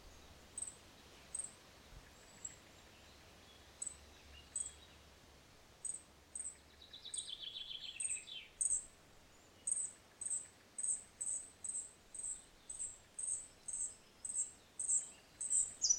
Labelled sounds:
Red-breasted Flycatcher (Ficedula parva)
- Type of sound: song
- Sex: male
- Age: adult
- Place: Gmina Stare Babice (near Buda), warszawski zachodni, mazowieckie, Poland
- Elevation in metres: 80
- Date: 2019-05-28 06:30
- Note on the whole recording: under 2 years. When he calls "tit tit tit tit" shakes his wings